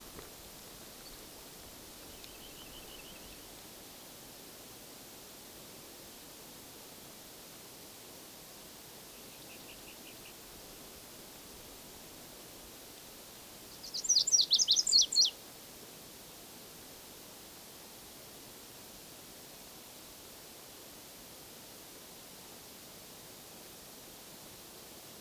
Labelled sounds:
Lazuli Bunting (Passerina amoena)
- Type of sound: song
- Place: Bear Canyon, Pryor Mountains, Carbon County, Montana, United States
- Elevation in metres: 1600
- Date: 2017-05-19 14:48